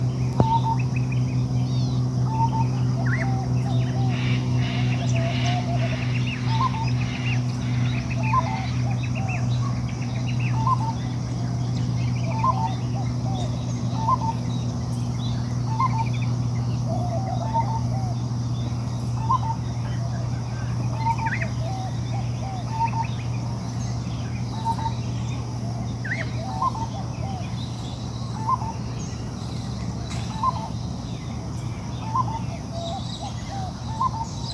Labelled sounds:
Peaceful Dove (Geopelia placida)
- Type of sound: call
- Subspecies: placida
- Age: adult
- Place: Charles Darwin University, Darwin Municipality, Northern Territory, Australia
- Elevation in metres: 10
- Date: 2021-04-22 07:35